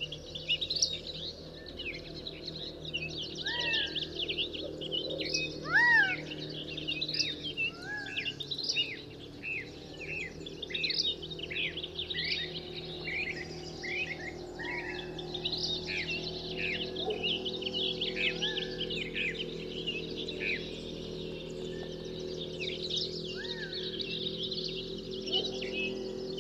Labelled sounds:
Vermilion Flycatcher (Pyrocephalus obscurus)
- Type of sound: dawn song